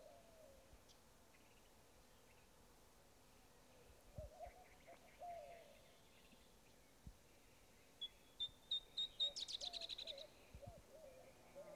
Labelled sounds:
Abert's Towhee (Melozone aberti)
- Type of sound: song